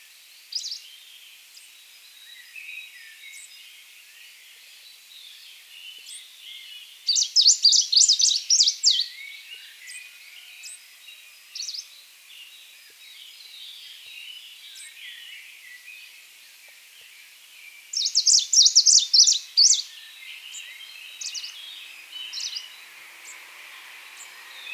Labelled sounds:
Green Warbler (Phylloscopus nitidus)